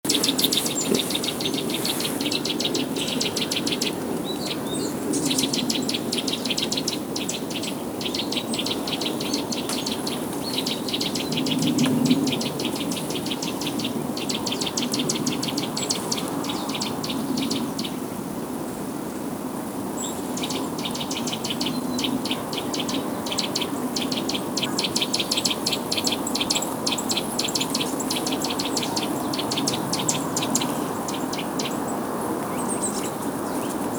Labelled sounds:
Eurasian Nuthatch (Sitta europaea)
- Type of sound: alarm call
- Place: Pri Sandbergu (near Bratislava), Bratislava IV, Bratislavský kraj, Slovakia
- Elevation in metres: 140
- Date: 2022-01-09 10:45